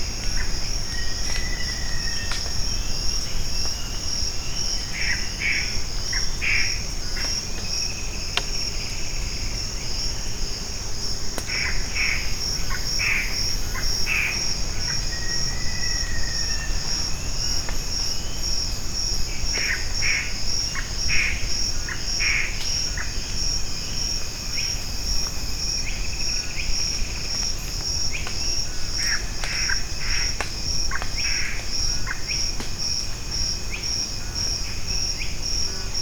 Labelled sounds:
Grey Antbird (Cercomacra cinerascens)
- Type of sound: song